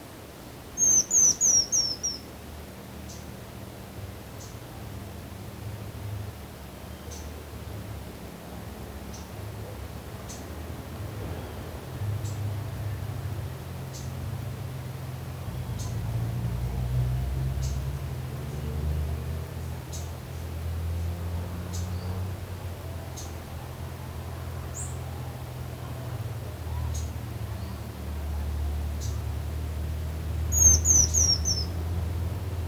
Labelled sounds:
Pin-tailed Manakin (Ilicura militaris)
- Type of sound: song
- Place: PNMMT, Santa Rita, Teresópolis, Rio de Janeiro, Brazil
- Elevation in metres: 850
- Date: 2021-08-08 12:30